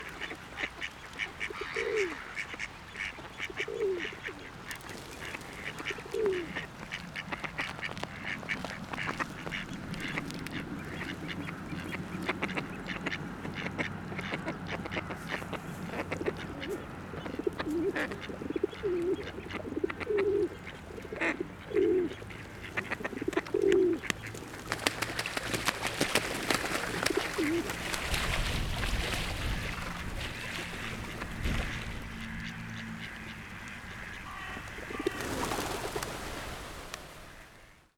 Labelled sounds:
Mallard (Anas platyrhynchos)
- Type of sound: call, duet
- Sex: female, male
- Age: adult
- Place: Wrocław Voivodeship (near Wrocław), Wrocław, Dolnośląskie, Poland
- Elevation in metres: 120
- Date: 2021-01-15 10:27
- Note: Behaviour: Female and two males swimming near each other and calling simultaneously, then two males started fighting in 0:23 Background species: Chroicocephalus ridibundus (0:01) & Corvus cornix (0:34) & Columba livia f. urbana ZOOM H1n